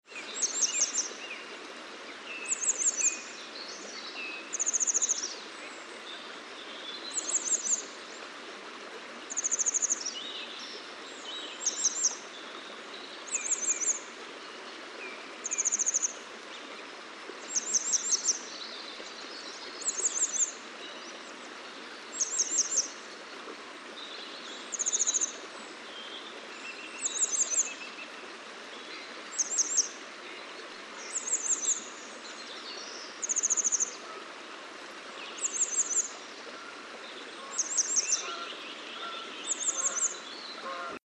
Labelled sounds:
Grey Wagtail (Motacilla cinerea)
- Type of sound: song
- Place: Paradissjön, Skövde, Västergötland, Sweden